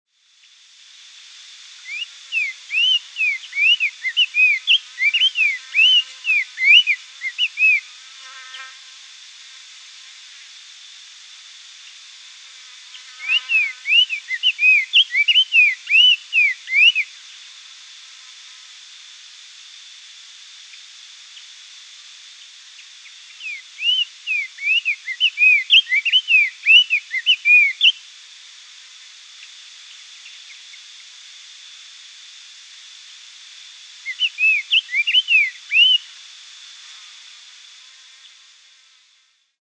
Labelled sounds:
Black-faced Tanager (Schistochlamys melanopis)
- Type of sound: song
- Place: Estancia Caparu, Lagunitas, Santa Cruz, Bolivia
- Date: 2005-07-10